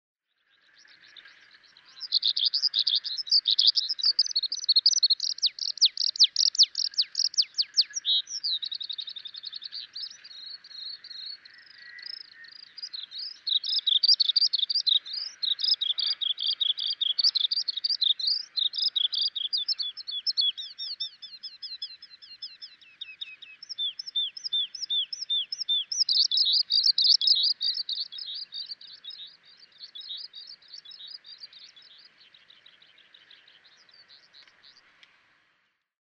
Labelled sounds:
Oriental Skylark (Alauda gulgula)